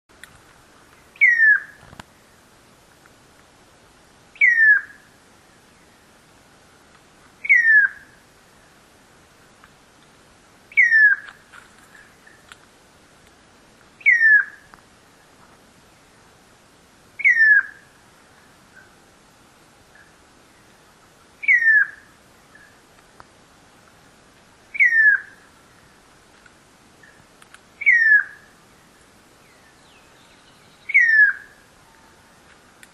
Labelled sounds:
Chestnut-crowned Antpitta (Grallaria ruficapilla)
- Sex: male
- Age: adult
- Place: Bogotá, Bogotá, Colombia
- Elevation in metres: 2700
- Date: 2019-06-11 17:00